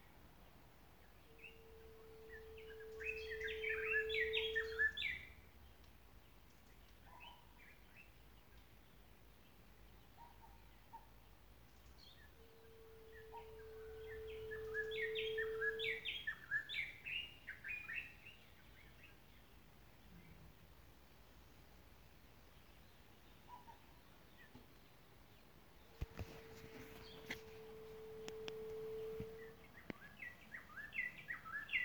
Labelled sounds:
Buff-spotted Flufftail (Sarothrura elegans)
- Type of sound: song